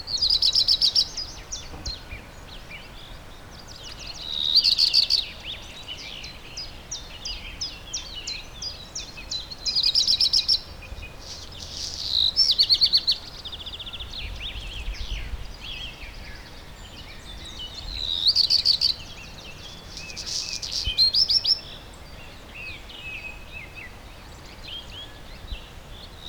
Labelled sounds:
Black Redstart (Phoenicurus ochruros)
- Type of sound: song